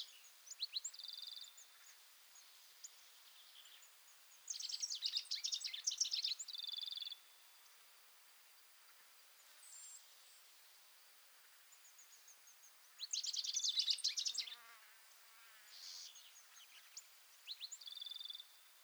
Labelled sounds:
Rufous-crowned Sparrow (Aimophila ruficeps)
- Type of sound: song